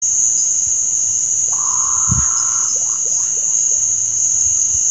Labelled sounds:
Northern Potoo (Nyctibius jamaicensis)
- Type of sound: song
- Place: El Bight, Guanaja, Bay Islands, Honduras
- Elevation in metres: 30
- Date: 2017-02-01 18:30